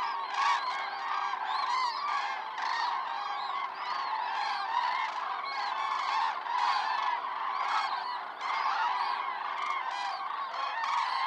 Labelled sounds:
Common Crane (Grus grus)